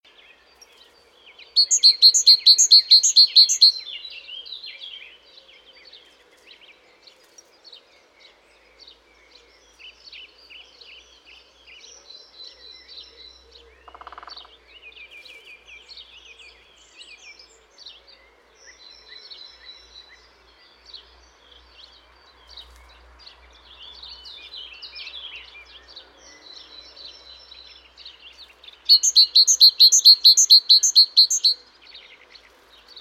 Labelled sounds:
Great Tit (Parus major)
- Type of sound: song
- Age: adult
- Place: Geel, Antwerpen, Vlaanderen, Belgium
- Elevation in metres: 20
- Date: 2020-04-27 18:50